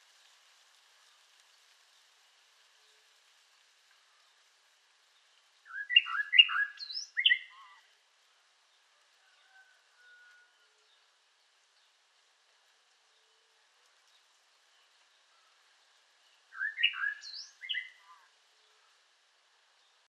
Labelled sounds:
Blue Mockingbird (Melanotis caerulescens)
- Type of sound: song